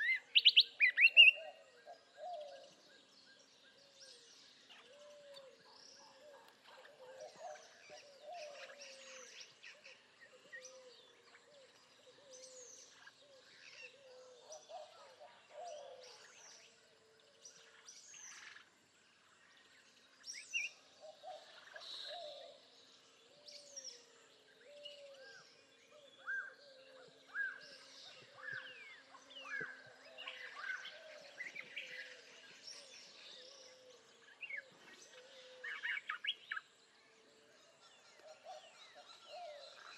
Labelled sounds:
Curve-billed Thrasher (Toxostoma curvirostre)